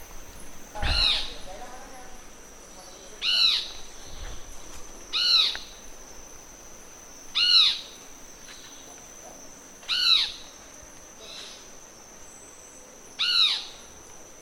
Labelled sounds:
Chestnut-backed Antbird (Poliocrania exsul)
- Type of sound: call
- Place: Barro Colorado Island, Colon province, Panama
- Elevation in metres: 0